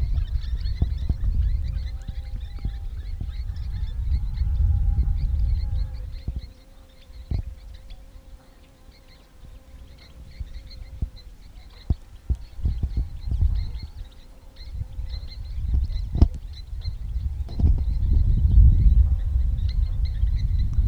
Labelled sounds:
Quailfinch (Ortygospiza atricollis)
- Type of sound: call, flight call
- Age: adult
- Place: Goedhoop, in stream with low vlei grass, Jagersfontein rd, BFNMunicipality, Free State, South Africa
- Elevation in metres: 1400
- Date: 2023-06-24 10:30
- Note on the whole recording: Several birds fly in and out of grass in stream to drink water. Calling continuously